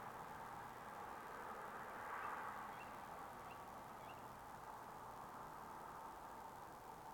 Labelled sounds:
Tawny Owl (Strix aluco)
- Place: Great Britain (near Highbridge), Somerset, England, United Kingdom
- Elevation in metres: 10
- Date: 2021-07-10 02:30